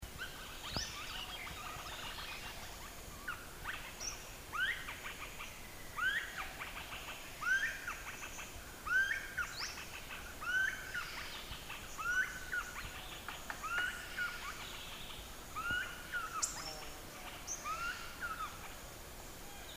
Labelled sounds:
White-rumped Falcon (Polihierax insignis)
- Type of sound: call
- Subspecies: harmandi
- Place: Sorng Rokavorn Community Forest, Oddar Meanchey Province, Cambodia
- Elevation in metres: 60
- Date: 2010-11-24 09:50